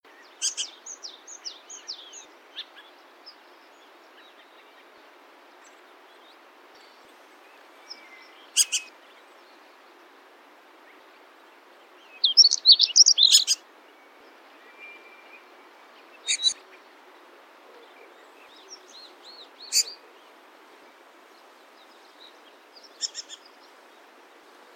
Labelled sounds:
Dusky Thrush (Turdus eunomus)
- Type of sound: call, subsong
- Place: Gumi, Gyeongsangbuk-do, South Korea
- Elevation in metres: 80
- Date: 2017-04-16 07:00